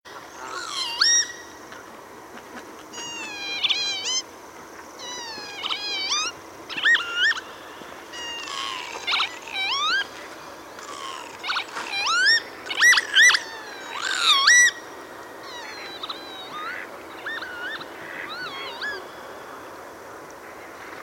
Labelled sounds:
Northern Lapwing (Vanellus vanellus)
- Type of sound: song
- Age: adult
- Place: Laakdal, Antwerpen, Vlaanderen, Belgium
- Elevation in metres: 20
- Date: 2020-05-08 22:05